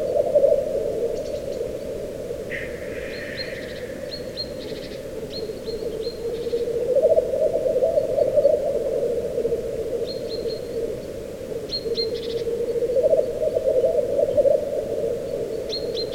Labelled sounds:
Black Grouse (Lyrurus tetrix)
- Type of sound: song